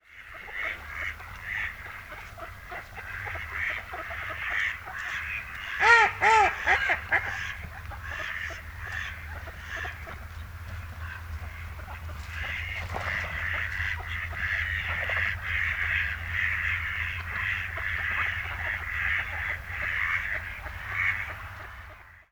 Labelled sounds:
Mallard (Anas platyrhynchos)
- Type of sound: call
- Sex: female, male
- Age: adult
- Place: La Moraña (near Aldeaseca), Ávila, Castilla y León, Spain
- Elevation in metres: 850
- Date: 2021-01-05 18:00
- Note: Group of birds inside a lagoon, that were restless due to my presence